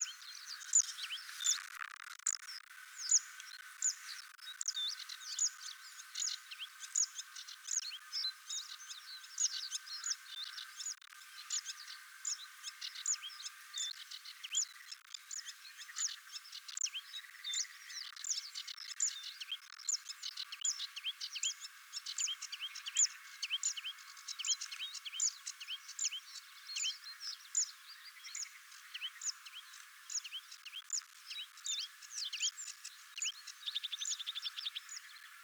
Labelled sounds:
Zitting Cisticola (Cisticola juncidis)
- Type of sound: song
- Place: Hilversum, Hilversum, Noord-Holland, Netherlands
- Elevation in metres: 0
- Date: 2017-07-02 12:28